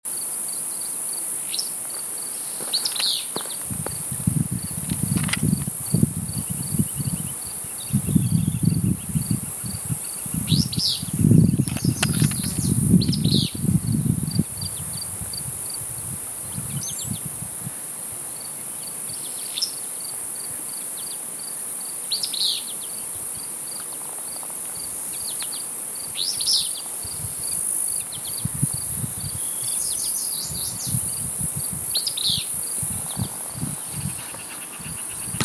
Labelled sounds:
Willow Flycatcher (Empidonax traillii)
- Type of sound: call, song
- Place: Ironside, Malheur County, Oregon, United States
- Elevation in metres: 1300
- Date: 2016-06-22 11:00